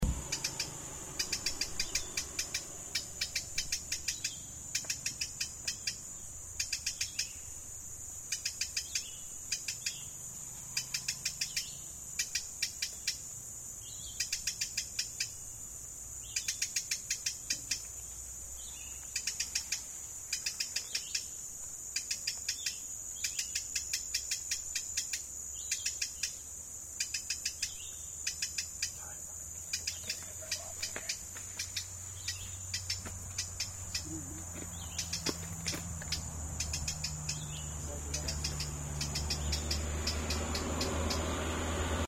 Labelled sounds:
Antioquia Wren (Thryophilus sernai)
- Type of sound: call
- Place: Km 3 via Bolombolo - Concordia, Cauca Valley, Antioquia, Colombia
- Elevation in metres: 800
- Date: 2013-07-14 12:00